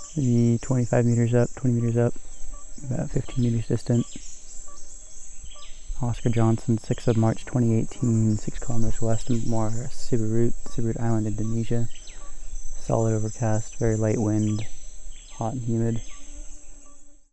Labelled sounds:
Crimson Sunbird (Aethopyga siparaja)
- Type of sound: song